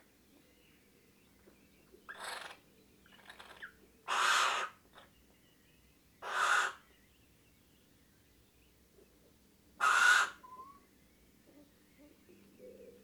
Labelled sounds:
Western Barn Owl (Tyto alba)